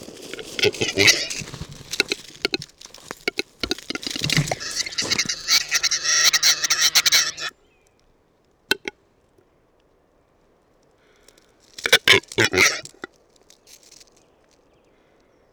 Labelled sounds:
Western Capercaillie (Tetrao urogallus)
- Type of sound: song